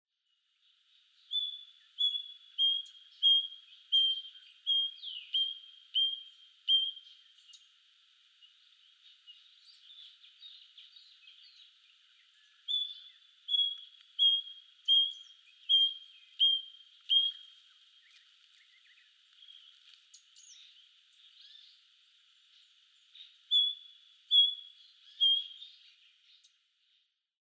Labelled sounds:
Melodious Blackbird (Dives dives)
- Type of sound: song
- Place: Rio Sapo, Morazan, El Salvador
- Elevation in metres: 750
- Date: 2013-01-30